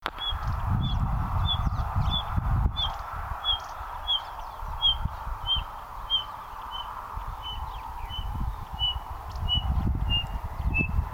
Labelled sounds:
Pririt Batis (Batis pririt)
- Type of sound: call
- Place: Bultfontein rd, Bloemfontein, Free State, South Africa
- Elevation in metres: 1300
- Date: 2018-03-03 08:00